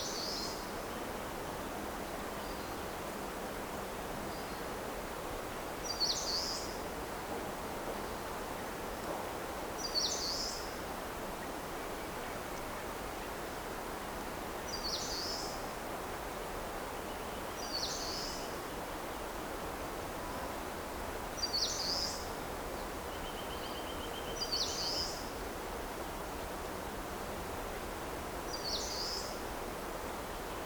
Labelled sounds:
Eastern Crowned Warbler (Phylloscopus coronatus)
- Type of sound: call